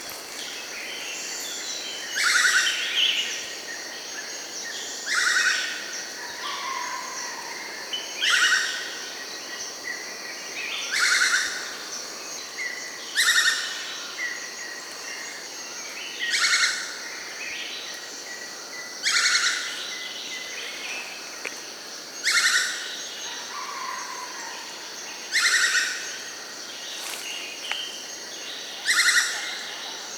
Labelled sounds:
Great Slaty Woodpecker (Mulleripicus pulverulentus)
- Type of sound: call
- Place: Cát Tiên National Park, Vietnam
- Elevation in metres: 130
- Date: 2018-03-22 07:30